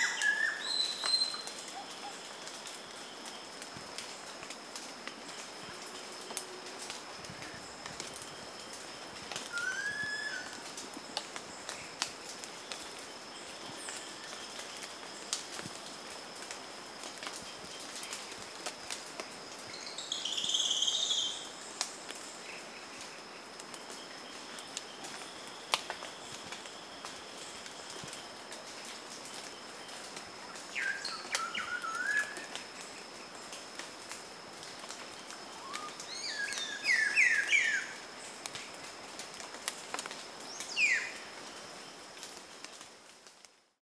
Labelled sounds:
Subtropical Cacique (Cacicus uropygialis)
- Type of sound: song